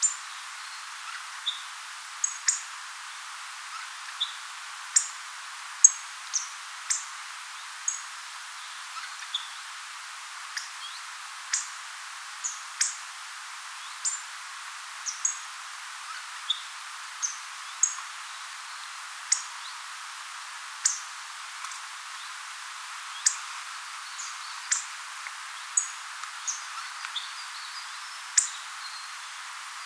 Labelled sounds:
Hawfinch (Coccothraustes coccothraustes)
- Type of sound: song